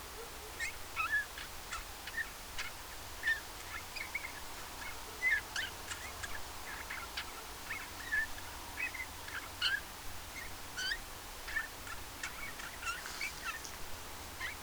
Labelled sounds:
Eurasian Bullfinch (Pyrrhula pyrrhula)